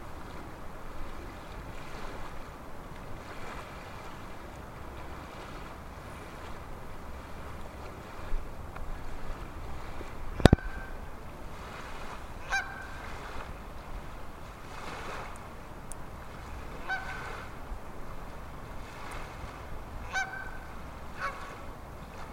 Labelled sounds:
Canada Goose (Branta canadensis)